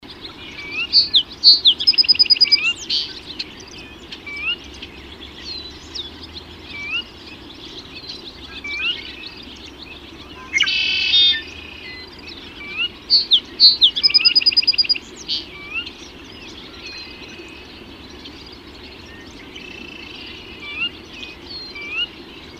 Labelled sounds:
Song Sparrow (Melospiza melodia)
- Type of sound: song
- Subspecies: montana
- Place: Crow Valley Campground, Pawnee Grasslands, CO, United States
- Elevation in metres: 1500
- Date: 2014-06-04 04:42